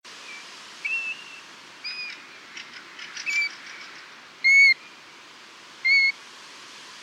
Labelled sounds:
European Golden Plover (Pluvialis apricaria)
- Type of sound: flight call
- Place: Lierne, Trøndelag, Norway
- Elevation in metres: 340
- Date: 2020-06-09 10:40